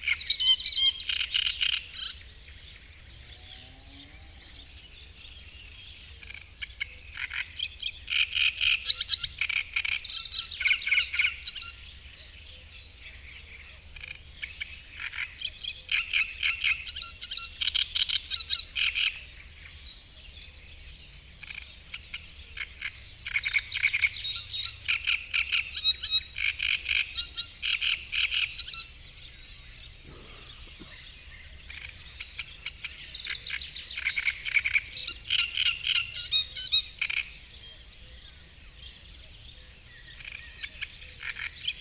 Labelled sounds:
Marsh Frog (Pelophylax ridibundus)
- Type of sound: advertisement call